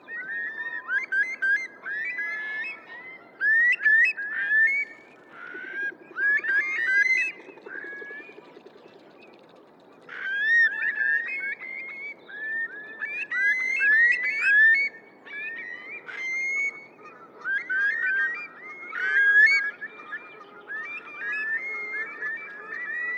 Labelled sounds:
Eurasian Curlew (Numenius arquata)
- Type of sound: call, flight call
- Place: Druridge Pools, Northumberland, United Kingdom
- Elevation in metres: 0
- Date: 2019-02-26 06:30
- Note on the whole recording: flock 150 at and leaving roost (background surf)